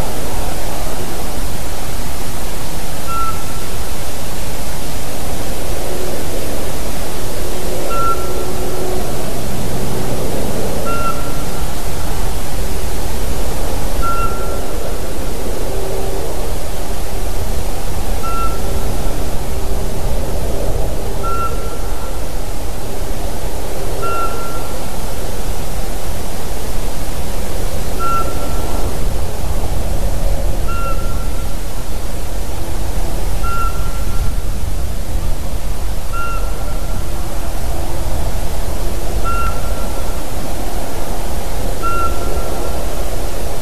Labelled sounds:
Eurasian Pygmy Owl (Glaucidium passerinum)